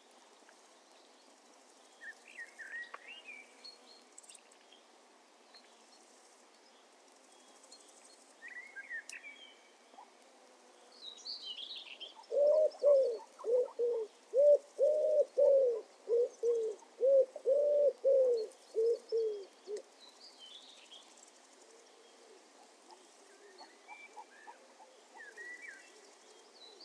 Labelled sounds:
Common Wood Pigeon (Columba palumbus)
- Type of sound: song